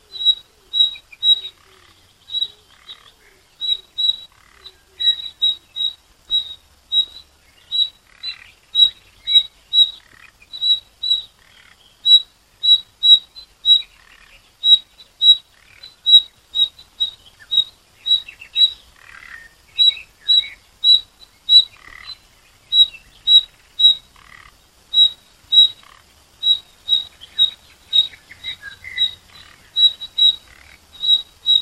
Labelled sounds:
Common Nightingale (Luscinia megarhynchos)
- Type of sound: call